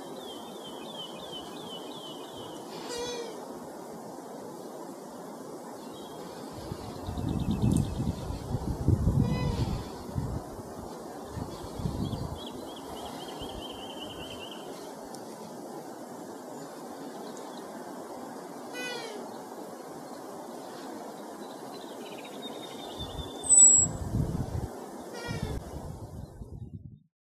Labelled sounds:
Long-eared Owl (Asio otus)
- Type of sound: call